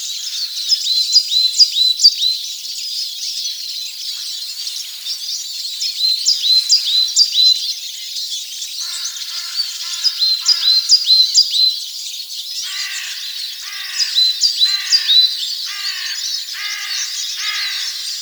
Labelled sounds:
Coal Tit (Periparus ater)
- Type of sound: song